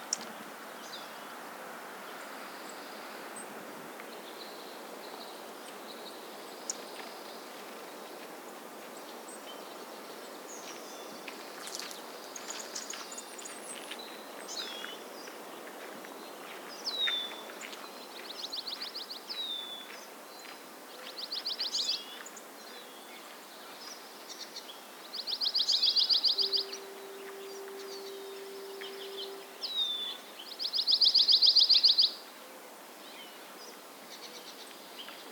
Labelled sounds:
Dark-eyed Junco (Junco hyemalis)
- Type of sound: song